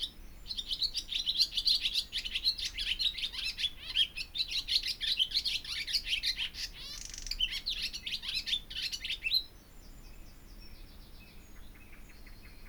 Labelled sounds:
Barn Swallow (Hirundo rustica)
- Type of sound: song